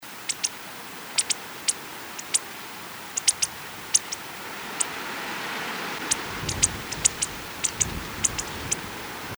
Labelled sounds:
Shrike-like Tanager (Neothraupis fasciata)
- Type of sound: call
- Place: Chapada dos Veadeiros National Park, Brazil
- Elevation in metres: 1200
- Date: 1999-07-16 07:50
- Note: Near entrance to park - cerrado - male and female